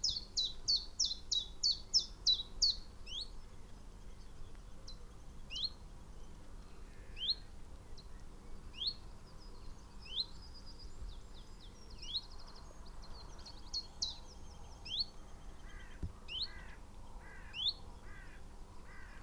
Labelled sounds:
Common Chiffchaff (Phylloscopus collybita)